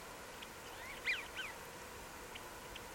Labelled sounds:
American Wigeon (Mareca americana)
- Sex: male
- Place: Foam Lake No. 276 (near Leslie), Division No. 10, Saskatchewan, Canada
- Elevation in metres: 550
- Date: 2015-05-24 12:49